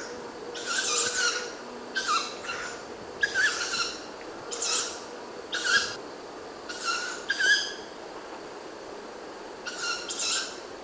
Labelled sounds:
Tawny Owl (Strix aluco)